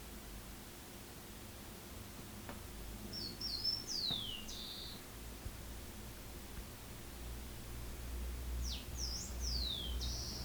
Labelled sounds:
Rufous-collared Sparrow (Zonotrichia capensis)
- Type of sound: song